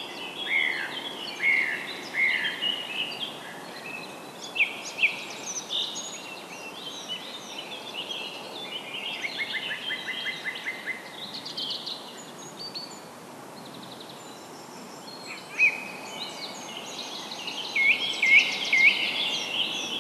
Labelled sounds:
Song Thrush (Turdus philomelos)
- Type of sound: song